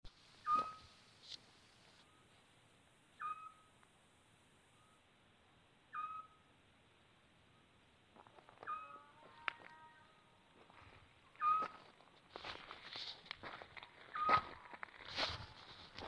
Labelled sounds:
Eurasian Scops Owl (Otus scops)
- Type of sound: call, song
- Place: Montgaillard-Lauragais, Haute-Garonne, Occitanie, France
- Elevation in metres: 200
- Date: 2017-03-28 22:00